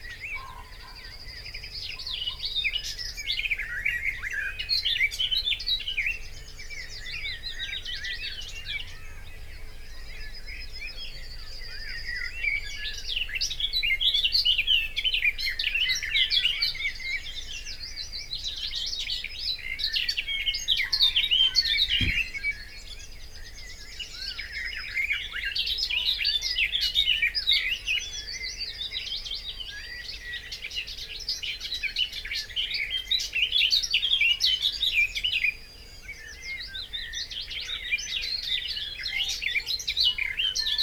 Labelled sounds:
Garden Warbler (Sylvia borin)
- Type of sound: song
- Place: Ryedale District (near West Lutton), North Yorkshire, England, United Kingdom
- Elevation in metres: 100
- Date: 2018-05-07 04:45
- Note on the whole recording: Garden warbler song soundscape ... not filtered ... open lavaliers clipped to branch ... background noise